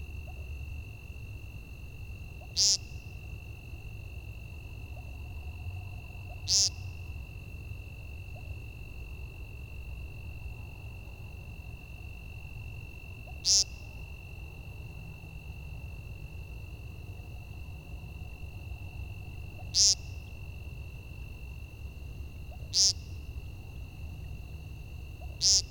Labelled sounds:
American Woodcock (Scolopax minor)
- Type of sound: call